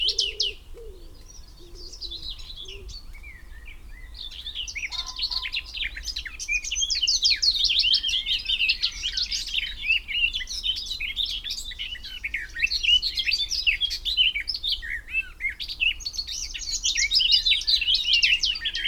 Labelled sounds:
Garden Warbler (Sylvia borin)
- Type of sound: song
- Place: Ryedale District (near West Lutton), North Yorkshire, England, United Kingdom
- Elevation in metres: 100
- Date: 2018-05-12 06:20